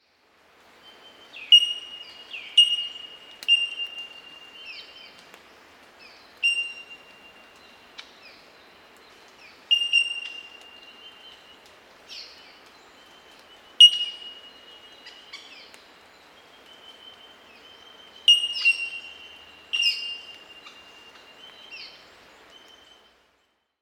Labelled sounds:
Bell Miner (Manorina melanophrys)
- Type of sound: call
- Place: Dharug National Park (near Gunderman), New South Wales, Australia
- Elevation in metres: 220
- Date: 2013-11-23 09:00